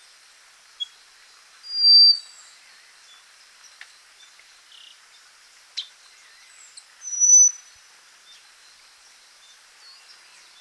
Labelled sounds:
Rufous-headed Tailorbird (Phyllergates heterolaemus)